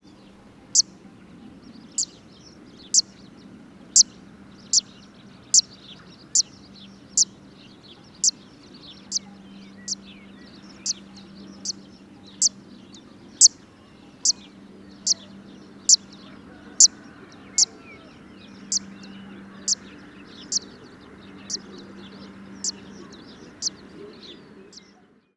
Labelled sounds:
Zitting Cisticola (Cisticola juncidis)
- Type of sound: song
- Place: PO de Arrocampo, Saucedilla, Extremadura, Spain
- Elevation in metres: 260
- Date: 2013-04-07 11:23